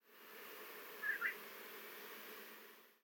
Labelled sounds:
Common Quail (Coturnix coturnix)
- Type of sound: nocturnal flight call
- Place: Bardanac (near Pessac), Gironde, Nouvelle-Aquitaine, France
- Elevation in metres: 30
- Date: 2021-08-27 01:00